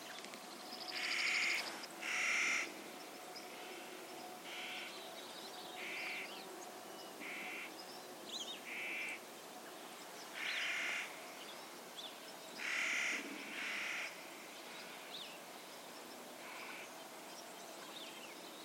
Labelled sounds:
Clark's Nutcracker (Nucifraga columbiana)
- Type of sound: call
- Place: Gallatin National Forest (near Gardiner), Park County, Montana, United States
- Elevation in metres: 2500
- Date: 2014-07-29 07:00